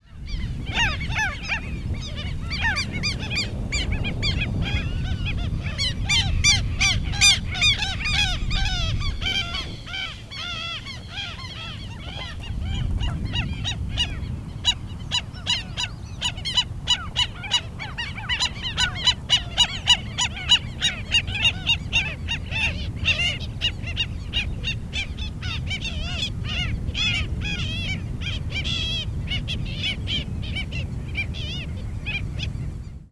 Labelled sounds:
White-backed Stilt (Himantopus melanurus)
- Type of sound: flight call
- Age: adult
- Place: Estação de Tratamento de Esgoto, Bady Bassitt, São Paulo, Brazil
- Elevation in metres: 460
- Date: 2019-10-19 10:45